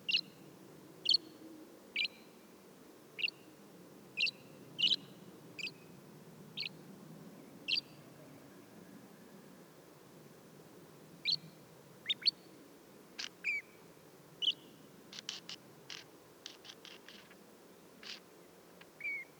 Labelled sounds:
Great Grey Shrike (Lanius excubitor)